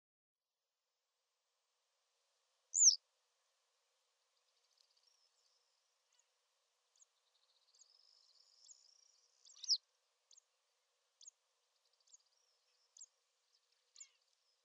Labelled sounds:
Western Yellow Wagtail (Motacilla flava)
- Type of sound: call
- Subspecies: iberiae
- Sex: male
- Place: Cabu Negru, Asturies, Spain
- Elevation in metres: 70
- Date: 2021-04-19 18:30